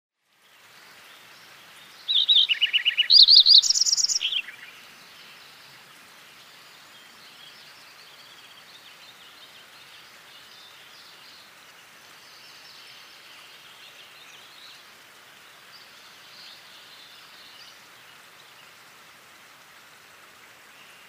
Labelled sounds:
Lincoln's Sparrow (Melospiza lincolnii)
- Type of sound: song
- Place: Grand Teton National Park, Death Canyon Trail, Teton County, Wyoming, United States
- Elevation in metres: 2200
- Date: 2015-06-01 06:40
- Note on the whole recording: perched in the open at close range